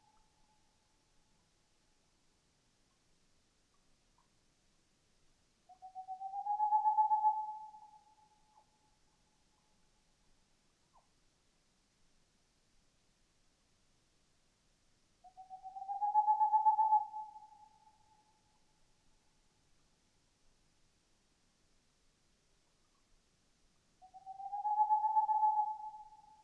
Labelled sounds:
Boreal Owl (Aegolius funereus)
- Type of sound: song